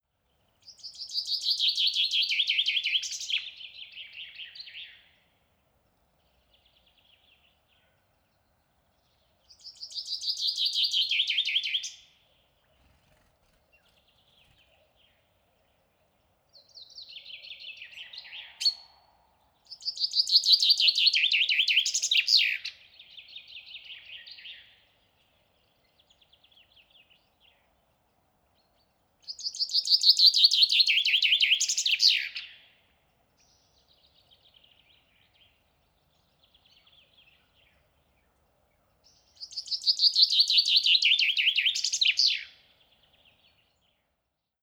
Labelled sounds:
Common Chaffinch (Fringilla coelebs)
- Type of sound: song
- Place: Överrödå, Umeå, Västerbottens län, Sweden
- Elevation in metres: 280
- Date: 2019-04-18 06:00